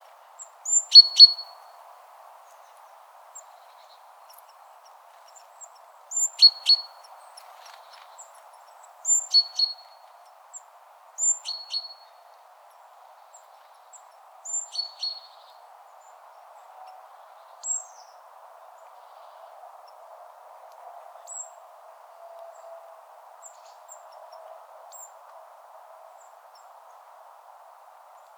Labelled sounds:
Great Tit (Parus major)
- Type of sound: call
- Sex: female
- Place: Augsburg - Siebentischwald - at a path, Germany
- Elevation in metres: 490
- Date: 2013-01-02 09:00
- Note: In mixed forest with high rate of bushes